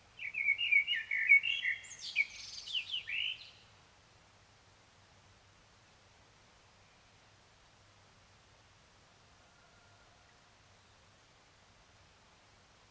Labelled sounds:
Common Blackbird (Turdus merula)
- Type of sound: song